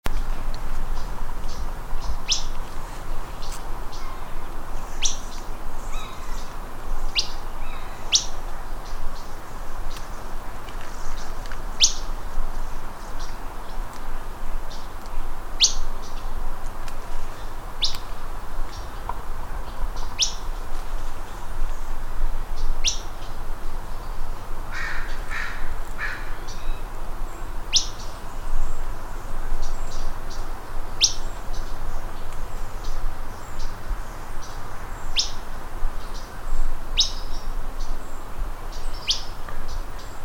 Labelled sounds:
Willow Flycatcher (Empidonax traillii)
- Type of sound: call
- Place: Swan Lake, Victoria, Vancouver Island, BC, Canada
- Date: 2012-08-26 06:35
- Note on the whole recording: territorial adult Recorded on a Marantz PMD661 recorder using a Sennheiser ME66 microphone